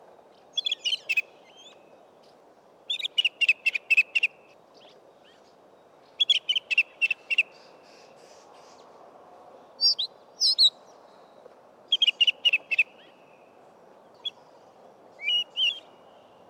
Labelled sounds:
Mocking Cliff Chat (Thamnolaea cinnamomeiventris)
- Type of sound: imitation, song
- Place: Makana Local Municipality (near Makhanda), Sarah Baartman District Municipality, Eastern Cape, South Africa
- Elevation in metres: 600
- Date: 2023-01-22 08:00